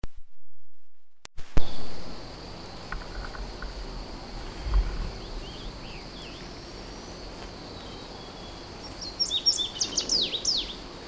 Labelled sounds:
Indigo Bunting (Passerina cyanea)
- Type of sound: song
- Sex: male
- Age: adult
- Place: Suffield, Hartford County, Connecticut, United States
- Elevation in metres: 80
- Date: 2021-06-05 07:30
- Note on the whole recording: Bird singing 20m up in oak tree